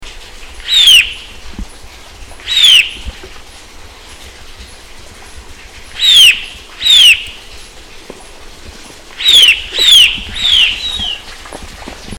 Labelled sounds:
Turquoise Jay (Cyanolyca turcosa)
- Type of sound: song
- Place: Bellavista-Mindo road, Pichincha, Ecuador
- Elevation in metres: 1900
- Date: 2014-07-04 10:30